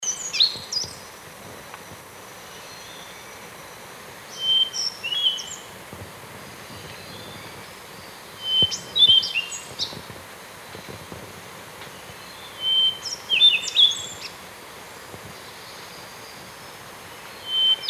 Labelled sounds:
Rufous-brown Solitaire (Cichlopsis leucogenys)
- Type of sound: song
- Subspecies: chubbi
- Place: Esmeraldas: El Placer, Ecuador
- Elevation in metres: 670
- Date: 1984-07-08